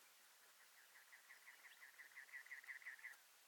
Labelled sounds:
Cactus Wren (Campylorhynchus brunneicapillus)
- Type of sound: song
- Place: Madera Wash area, Pima County, Arizona, United States
- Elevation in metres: 1100
- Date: 2016-04-27 06:00